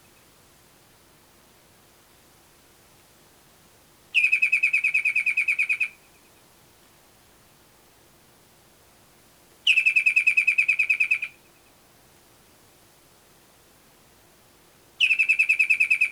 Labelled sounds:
Equatorial Antpitta (Grallaria saturata)
- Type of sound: alarm call